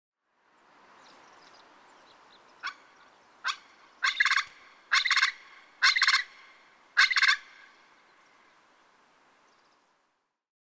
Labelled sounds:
White Eared Pheasant (Crossoptilon crossoptilon)